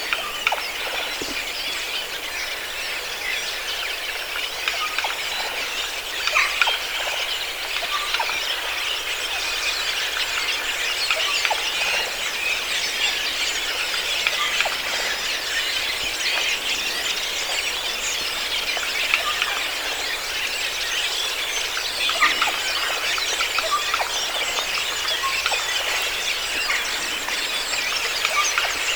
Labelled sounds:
Redwing (Turdus iliacus)
- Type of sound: subsong